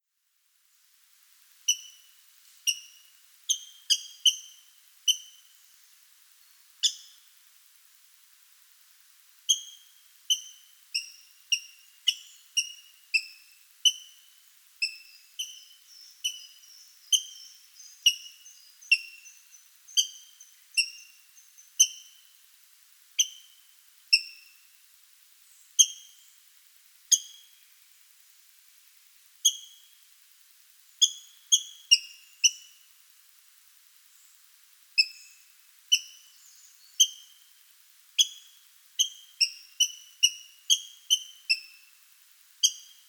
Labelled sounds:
Water Rail (Rallus aquaticus)
- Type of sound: call
- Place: Wieringermeer (near Wieringerwerf), Hollands Kroon, Noord-Holland, Netherlands
- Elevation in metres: 10
- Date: 2015-12-12 10:00